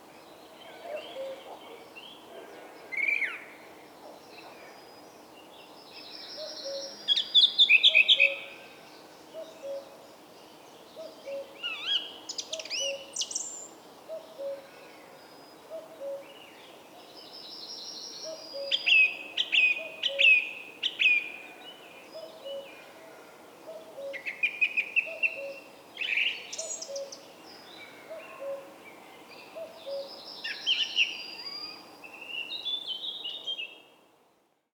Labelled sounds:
Song Thrush (Turdus philomelos)
- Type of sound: song